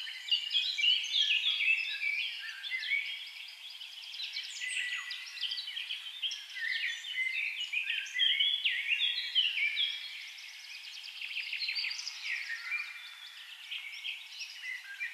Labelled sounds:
Eurasian Golden Oriole (Oriolus oriolus)
- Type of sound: song